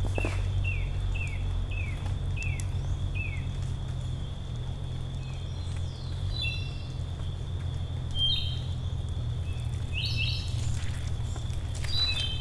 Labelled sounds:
Andean Solitaire (Myadestes ralloides)
- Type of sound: song